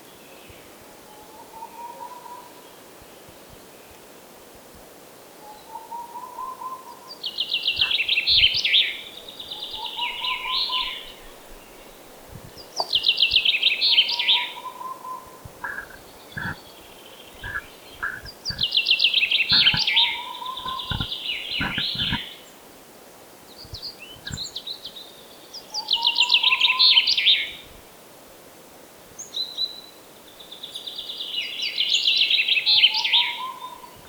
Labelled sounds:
Boreal Owl (Aegolius funereus)
- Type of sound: song
- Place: Grävenberget, Dalarnas län, Sweden
- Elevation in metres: 340
- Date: 2020-05-31 07:30
- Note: HP-filter 200 Hz 12 dB/oct . The bird is singing slowly in clear daylight. It kept singing all day long. The special thing with this recording except the slow tempo is that it sings in daytime along with Chaffinch, 0:07 , Pied Flycatcher 0:23 and a call from a Great Tit 0:27 The same specimen is heard in XC563990